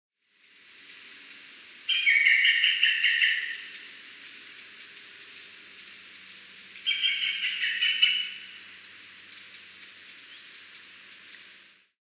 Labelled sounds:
European Green Woodpecker (Picus viridis)
- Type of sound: call
- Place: Bruinbos, Munte, Oost--Vlaanderen, Belgium
- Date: 2011-08-02